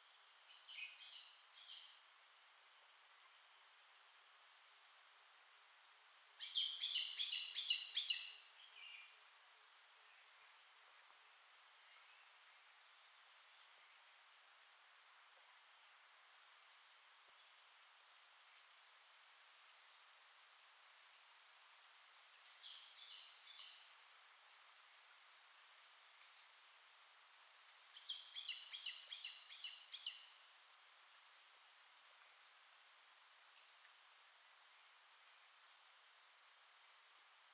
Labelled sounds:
Andaman Serpent Eagle (Spilornis elgini)
- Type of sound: flight call